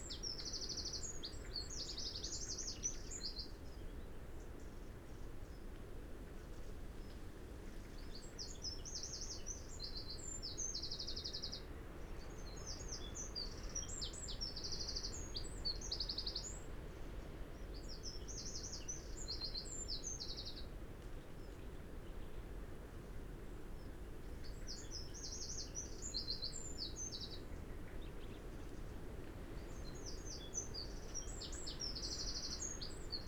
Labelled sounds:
Eurasian Wren (Troglodytes troglodytes)
- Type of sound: song